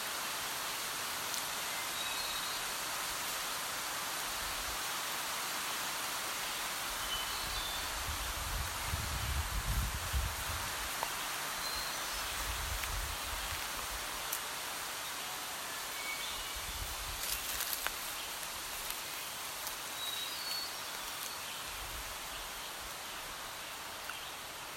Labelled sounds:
Hermit Thrush (Catharus guttatus)
- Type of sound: song